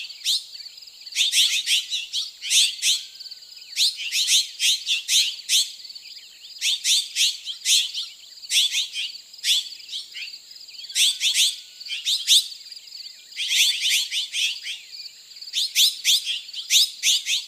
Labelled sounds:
Mexican Jay (Aphelocoma wollweberi)
- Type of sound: call